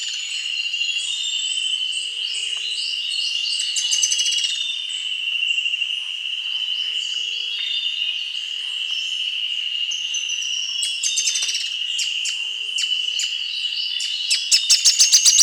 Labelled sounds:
Streak-capped Spinetail (Cranioleuca hellmayri)
- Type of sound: song